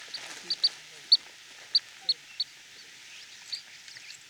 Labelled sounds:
Kentish Plover (Charadrius alexandrinus)
- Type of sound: flight call
- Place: Durgun, Khovd, Mongolia
- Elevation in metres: 1200
- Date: 2022-09-03 09:00